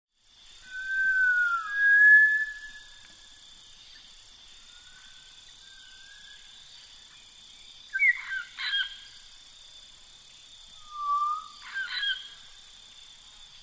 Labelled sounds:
Grey Parrot (Psittacus erithacus)
- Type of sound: call
- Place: Bobiri Butterfly Reserve, Ghana
- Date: 2022-03-12 18:00